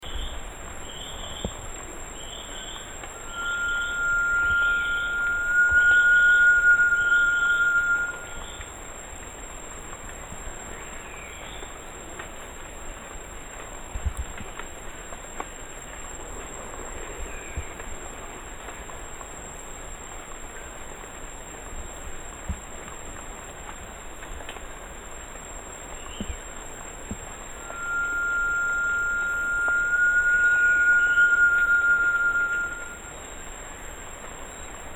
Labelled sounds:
Brazilian Tinamou (Crypturellus strigulosus)
- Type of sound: song
- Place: Pacajá, Pacajá, Pará, Brazil
- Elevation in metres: 110
- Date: 2015-01-28 09:30